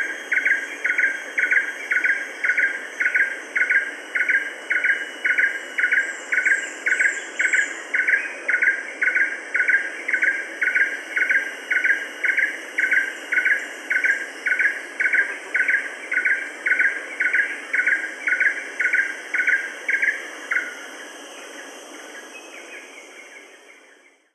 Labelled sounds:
Blue-eared Barbet (Psilopogon duvaucelii)
- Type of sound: song